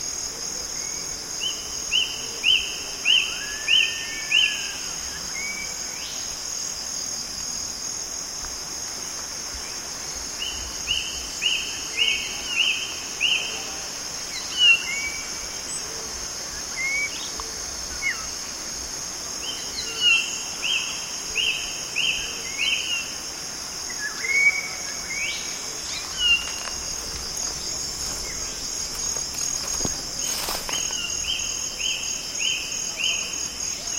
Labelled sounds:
Rusty-breasted Cuckoo (Cacomantis sepulcralis)
- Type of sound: song
- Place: Tambun, West Dumoga, North Sulawesi, Indonesia
- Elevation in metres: 160
- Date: 2013-09-22 09:30